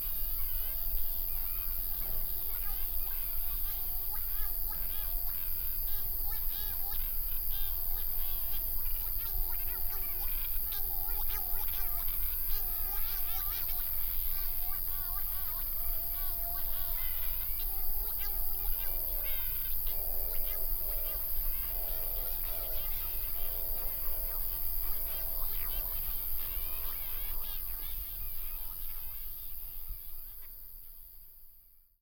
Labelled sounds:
Cory's Shearwater (Calonectris borealis)
- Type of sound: flight call